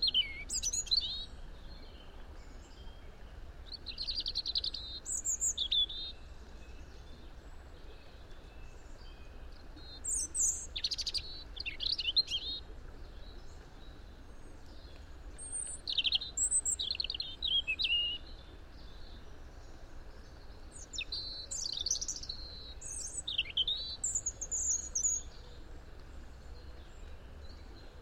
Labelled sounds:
European Robin (Erithacus rubecula)
- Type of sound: song